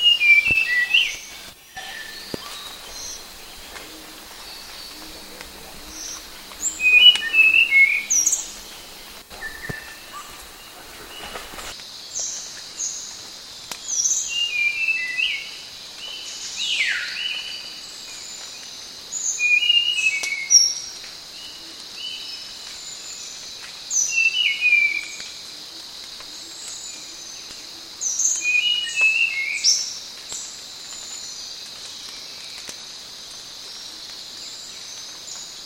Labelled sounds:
Sulawesi Blue Flycatcher (Cyornis omissus)
- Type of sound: song